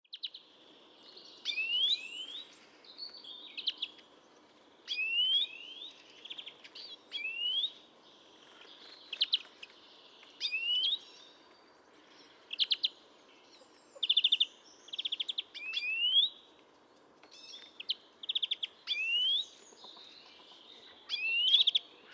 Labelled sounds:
European Greenfinch (Chloris chloris)
- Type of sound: call
- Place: Källedalen, Fröstorp, Tibro, Västergötland, Sweden
- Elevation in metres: 140
- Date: 2017-04-03 16:56